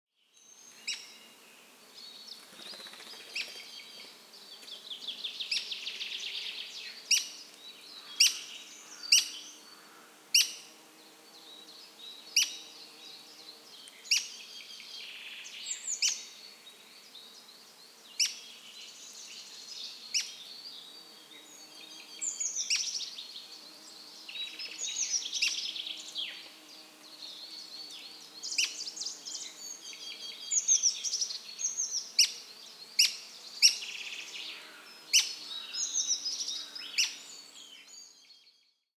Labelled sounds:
Great Spotted Woodpecker (Dendrocopos major)
- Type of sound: call
- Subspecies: poelzami
- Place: Darkesh, Maneh Va Samalqan, North Khorasan Province, Iran
- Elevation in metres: 1800
- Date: 2022-04-30 08:35